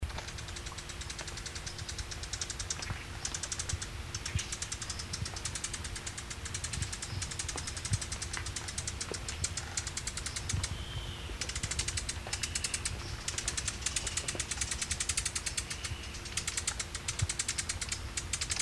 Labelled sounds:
Grey-breasted Wood Wren (Henicorhina leucophrys)
- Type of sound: call
- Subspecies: hilaris
- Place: El Oro: Reserva Buenaventura 9 km WNW Piñas, Ecuador
- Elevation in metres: 750
- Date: 2010-08-04 10:15